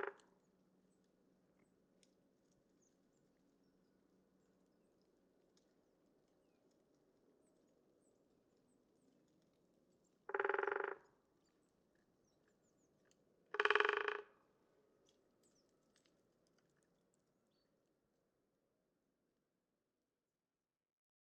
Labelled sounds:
Great Spotted Woodpecker (Dendrocopos major)
- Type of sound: drumming